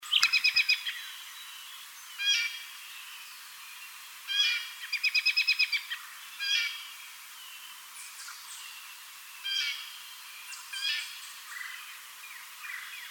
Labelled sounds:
Blue Jay (Cyanocitta cristata)
- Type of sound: call
- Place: Bald Mountain Park, South RA, Oakland County, MI, United States
- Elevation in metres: 280
- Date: 2016-04-17 07:30